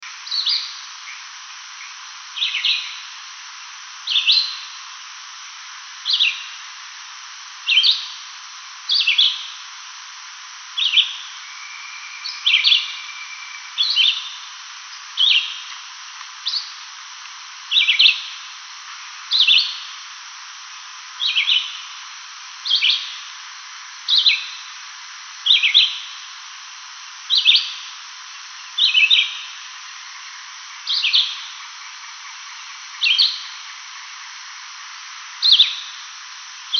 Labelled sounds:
Red-eyed Vireo (Vireo olivaceus)
- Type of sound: song
- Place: Jasper, Jasper County, Texas, United States
- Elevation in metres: 30
- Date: 2018-05-31 08:23
- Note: Red-eyed Vireo recorded on County Road 155 Jasper County, TX. 1000 Hz high pass and 5000 Hz low pass filters applied, volume normalized